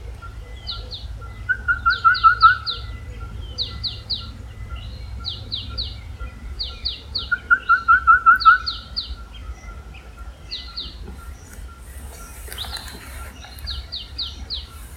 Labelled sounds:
Olive Bushshrike (Chlorophoneus olivaceus)
- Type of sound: call
- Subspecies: olivaceus
- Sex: male
- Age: adult
- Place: Ray Nkonyeni Local Municipality, Ugu District Municipality, KwaZulu-Natal, South Africa
- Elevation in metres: 300
- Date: 2020-10-17 08:50